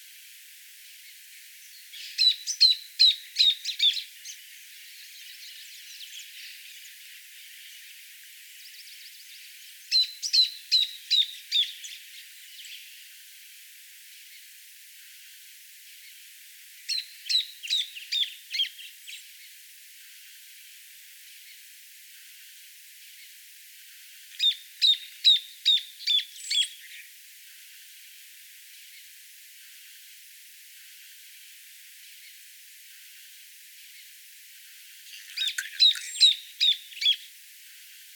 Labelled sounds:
Freckle-breasted Thornbird (Phacellodomus striaticollis)
- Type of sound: call
- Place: José de la Quintana, Santa María, Córdoba, Argentina
- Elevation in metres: 500
- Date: 2023-07-29 09:30